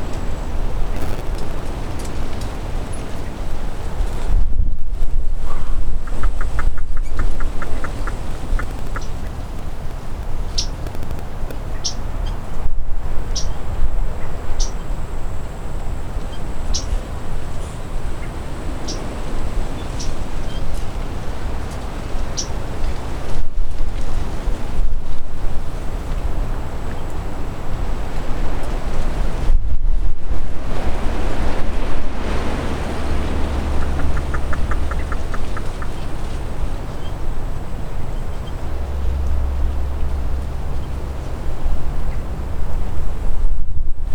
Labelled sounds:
Green Heron (Butorides virescens)
- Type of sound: call